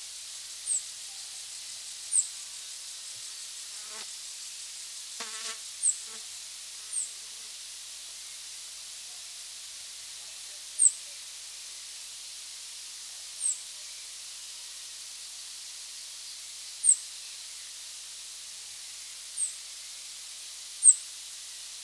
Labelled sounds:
Rock Bunting (Emberiza cia)
- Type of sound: alarm call